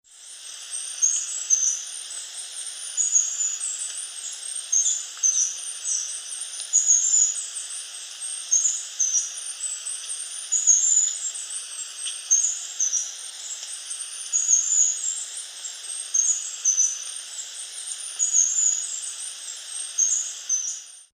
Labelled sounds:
Olive Finch (Arremon castaneiceps)
- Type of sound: song
- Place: Nariño: Río Ñambí, Colombia
- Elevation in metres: 1250